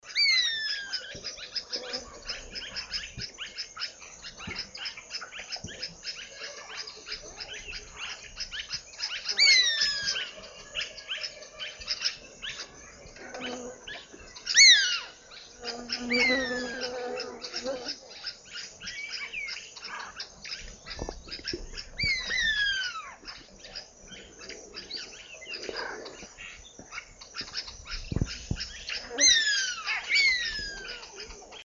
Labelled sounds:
Lizard Buzzard (Kaupifalco monogrammicus)
- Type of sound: call
- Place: South Luangwa National Park Home, Zambia
- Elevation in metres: 510
- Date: 2005-05-12 07:00
- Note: Pair mobbing Giant Eagle Owl